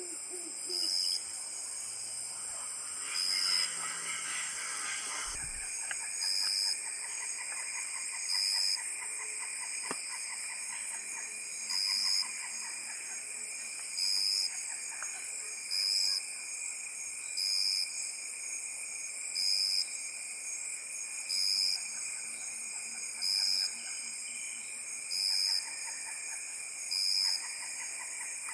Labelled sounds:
Invisible Rail (Habroptila wallacii)
- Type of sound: alarm call